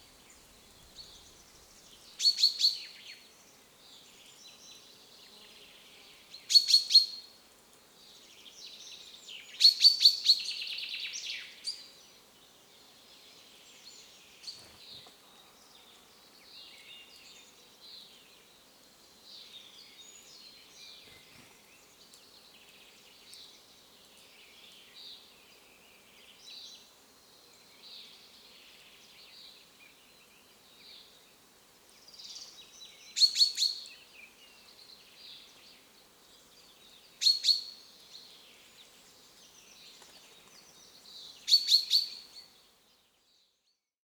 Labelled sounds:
Common Chaffinch (Fringilla coelebs)
- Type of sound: call